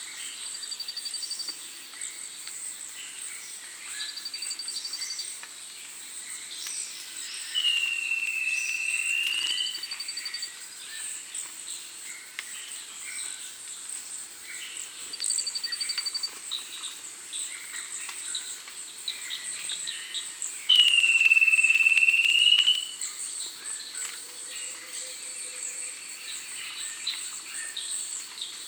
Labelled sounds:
Rufous-capped Antthrush (Formicarius colma)
- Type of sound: call